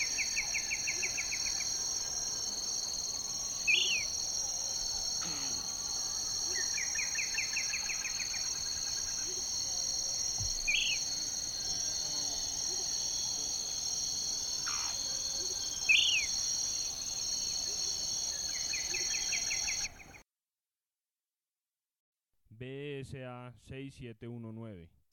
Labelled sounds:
Dusky Antbird (Cercomacroides tyrannina)